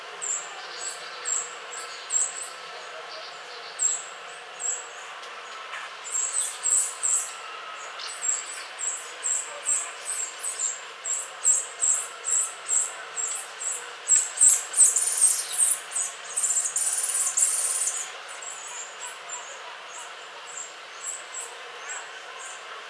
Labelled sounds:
Eurasian Hoopoe (Upupa epops)
- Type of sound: begging call, call, song
- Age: adult, juvenile
- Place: Montpellier, Hérault, Occitanie, France
- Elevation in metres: 40
- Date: 2023-06-10 20:16